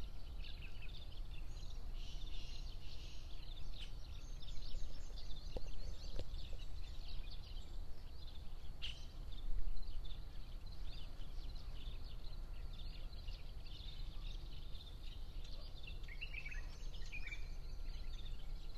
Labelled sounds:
Sind Woodpecker (Dendrocopos assimilis)
- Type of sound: call